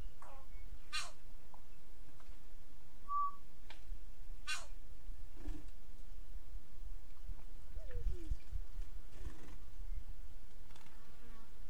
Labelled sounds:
New Zealand Bellbird (Anthornis melanura)
- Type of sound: song